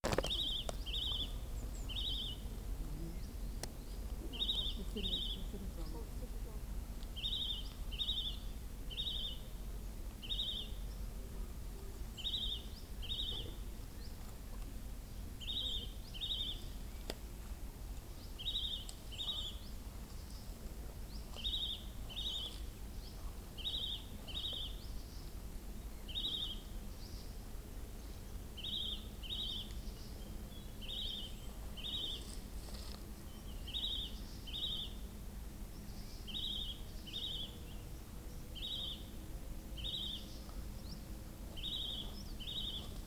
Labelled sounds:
Burmese Nuthatch (Sitta neglecta)
- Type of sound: call
- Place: Tmatboey Community Managed Ecolodge (near Tmat Paeuy), Choam Ksant, Preah Vihear Province, Cambodia
- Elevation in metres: 60
- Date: 2023-02-20 17:30